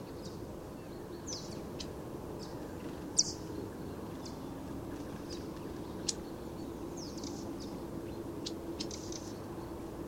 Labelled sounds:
Zitting Cisticola (Cisticola juncidis)
- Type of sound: call